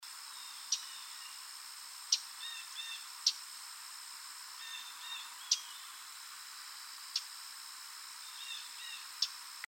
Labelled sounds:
Common Yellowthroat (Geothlypis trichas)
- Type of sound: call
- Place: Stony Creek Metropark, Macomb County, Michigan, United States
- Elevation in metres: 240
- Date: 2015-09-23 08:30